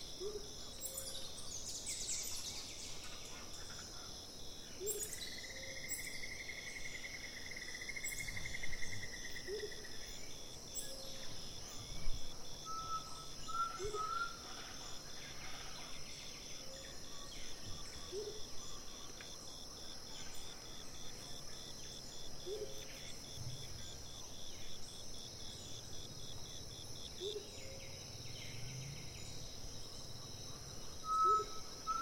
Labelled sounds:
Cinnamon-throated Woodcreeper (Dendrexetastes rufigula)
- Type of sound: song
- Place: Villagarzon, Putumayo, Colombia
- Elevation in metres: 320
- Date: 2014-09-19 06:30
- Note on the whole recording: Bosque de Galería del Río Putumayo y tambien se escucha un grupo de Saguinus fuscicollis